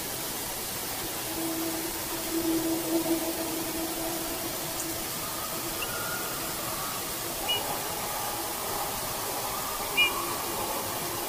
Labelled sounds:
Eurasian Bullfinch (Pyrrhula pyrrhula)